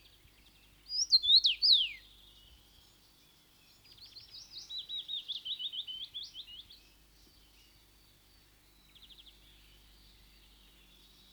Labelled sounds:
Common Rosefinch (Carpodacus erythrinus)
- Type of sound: call, song
- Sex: female, male
- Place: Säterdalen, Sweden
- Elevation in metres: 150
- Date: 1981-05-30 06:00
- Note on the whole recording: Male and female in the bushes in the valley. Mating at 0:35. (Old tape recording.)